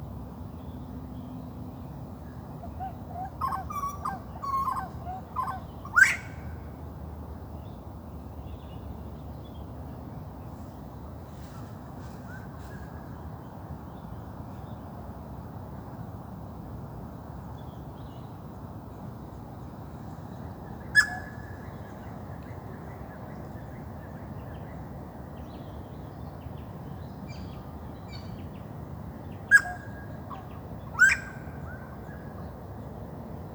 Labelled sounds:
Silver-backed Butcherbird (Cracticus argenteus)